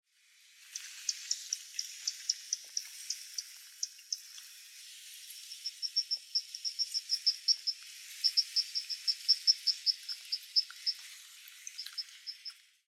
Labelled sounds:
Plain Prinia (Prinia inornata)
- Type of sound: call
- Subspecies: extensicauda
- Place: Cape Nanhui, China
- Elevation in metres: 0
- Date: 2020-11-12 10:00